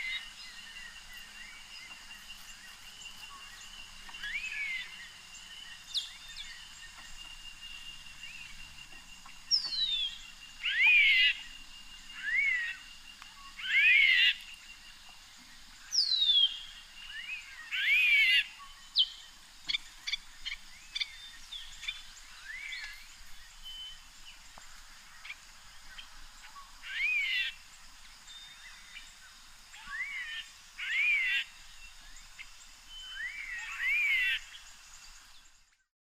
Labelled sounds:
Slender-billed Greenbul (Stelgidillas gracilirostris)